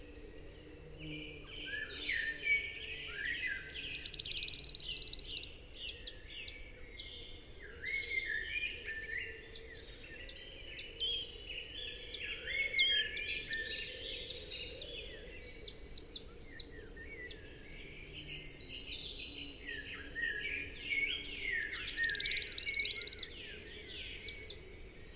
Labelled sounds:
Wood Warbler (Phylloscopus sibilatrix)
- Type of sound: song
- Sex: male
- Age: adult
- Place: Temple Wood, South Kesteven District (near Kirkby Underwood), Lincolnshire, England, United Kingdom
- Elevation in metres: 90
- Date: 2010-05-01 08:00